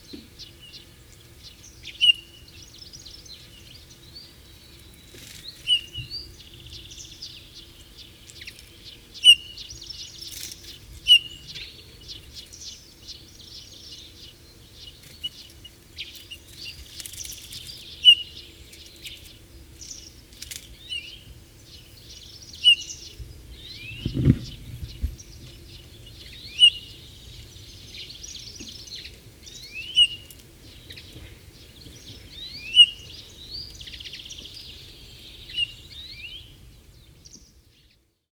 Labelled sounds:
Eurasian Bullfinch (Pyrrhula pyrrhula)
- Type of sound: call